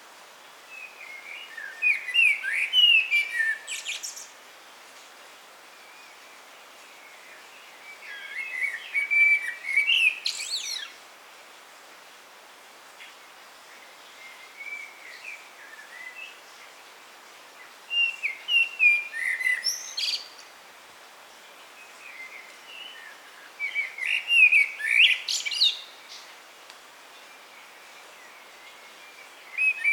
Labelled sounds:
Common Blackbird (Turdus merula)
- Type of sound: song